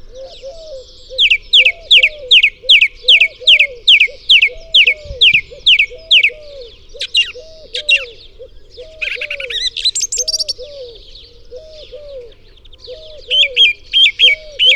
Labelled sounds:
Song Thrush (Turdus philomelos)
- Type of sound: song